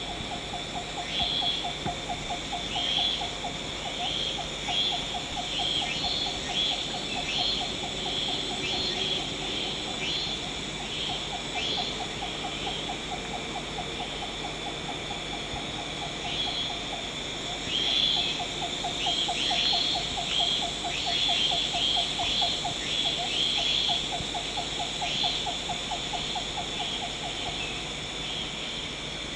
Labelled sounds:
Mountain Barbet (Psilopogon monticola)
- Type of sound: song
- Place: Silau Silau trail, Mount Kinabalu, Sabah, Borneo, Malaysia
- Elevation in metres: 1600
- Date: 1982-11-08 12:00
- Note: Far below in forested valley